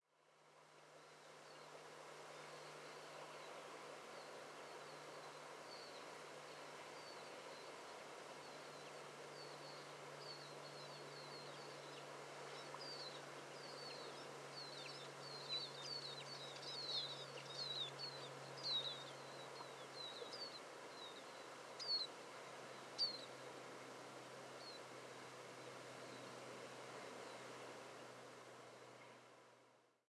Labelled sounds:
Eurasian Siskin (Spinus spinus)
- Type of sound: call, flight call
- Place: Landsort, Nynäshamn Municipality, Stockholms län, Sweden
- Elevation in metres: 10
- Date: 2022-09-06 07:00
- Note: Flight calls from migrating birds